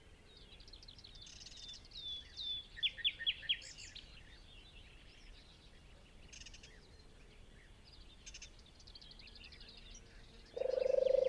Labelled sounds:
European Turtle Dove (Streptopelia turtur)
- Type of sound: song